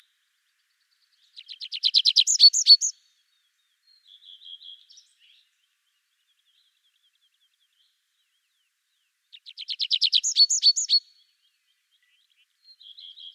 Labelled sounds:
Tree Pipit (Anthus trivialis)
- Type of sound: song
- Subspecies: trivialis
- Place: Lüchow-Dannenberg (near Trebel), Niedersachsen, Germany
- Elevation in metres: 30
- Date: 2021-05-14 18:22